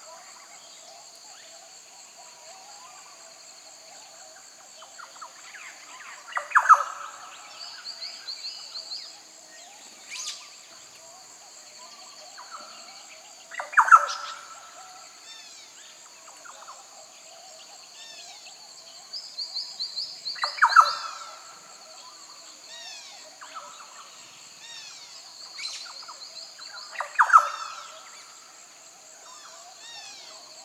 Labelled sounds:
Green Oriole (Oriolus flavocinctus)
- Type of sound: song